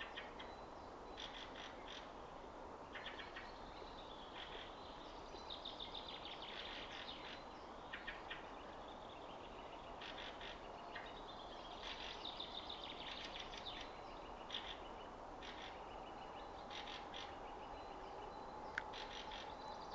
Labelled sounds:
Fieldfare (Turdus pilaris)